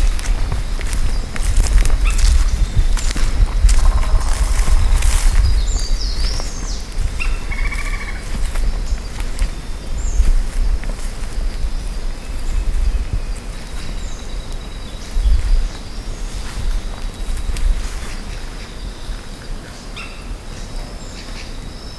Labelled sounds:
Lineated Woodpecker (Dryocopus lineatus)